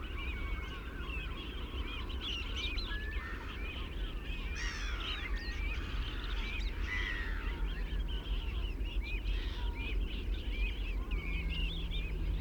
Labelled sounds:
Black-headed Gull (Chroicocephalus ridibundus)
- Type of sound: call